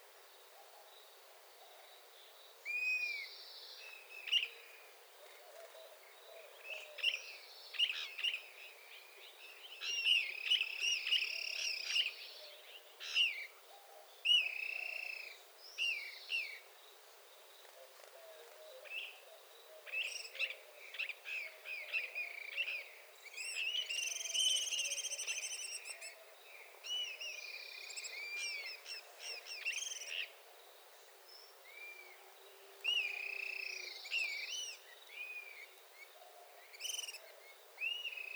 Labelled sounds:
Dusky-capped Flycatcher (Myiarchus tuberculifer)
- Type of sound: call